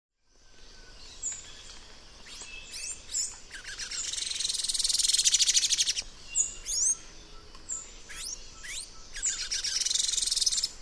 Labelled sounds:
Yellow-winged Tanager (Thraupis abbas)
- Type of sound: song and call
- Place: RNP Los Tarrales, Suchitepéquez, Guatemala
- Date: 2024-02-11 08:00